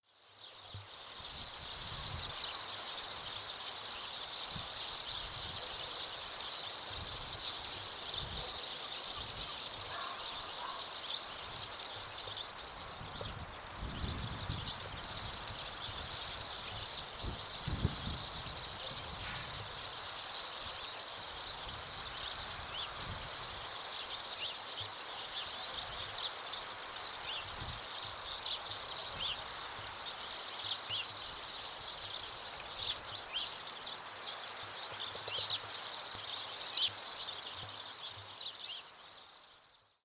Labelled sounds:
European Serin (Serinus serinus)
- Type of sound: call, song
- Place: Sentina Natural Regional Reserve, San Benedetto del Tronto, AP, Italy
- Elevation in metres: 0
- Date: 2018-01-28 12:00
- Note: A flock of more than 50 birds roosting on a tree with few sparrows mixed in